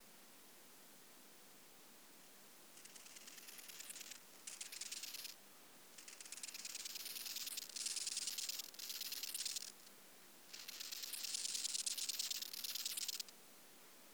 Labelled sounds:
Eisentraut's Bow-winged Grasshopper (Chorthippus eisentrauti)
- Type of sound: calling song
- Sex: male
- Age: adult
- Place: Lombardia, Val Corta südl. Tartano, Italy
- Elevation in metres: 1200
- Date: 1991-09-10
- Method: studio recording